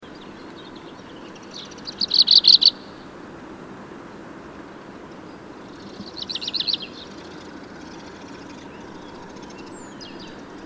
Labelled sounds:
Black Redstart (Phoenicurus ochruros)
- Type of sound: song
- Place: Noteć RIver Valley (near Zofiowo), Wielkopolskie Voivodeship, Poland
- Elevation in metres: 40
- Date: 2014-04-13 12:00